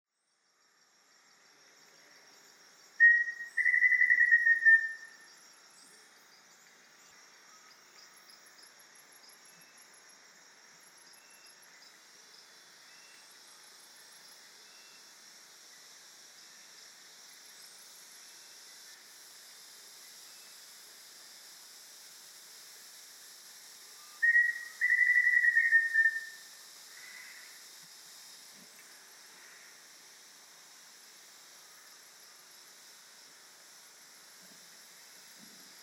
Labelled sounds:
Black-faced Antthrush (Formicarius analis)
- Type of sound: song
- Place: Tipishca Lodge, Madre de Dios, Peru
- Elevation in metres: 220
- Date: 2013-02-20 05:29